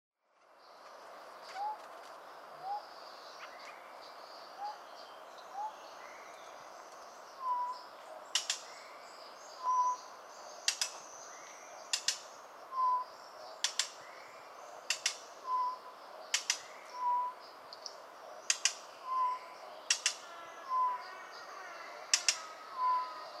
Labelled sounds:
Black-fronted Bushshrike (Chlorophoneus nigrifrons)
- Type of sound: song
- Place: Magamba forest reserve, Tanga, Tanzania
- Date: 2019-11-03 07:00
- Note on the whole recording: Song and bill-snapping